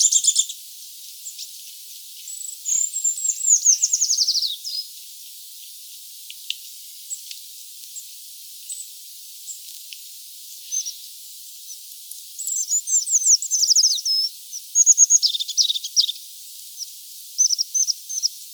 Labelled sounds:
Eurasian Treecreeper (Certhia familiaris)
- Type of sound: alarm call, call, song
- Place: Malzéville, Meurthe-et-Moselle, Grand Est, France
- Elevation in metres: 380
- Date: 2017-01-15 09:00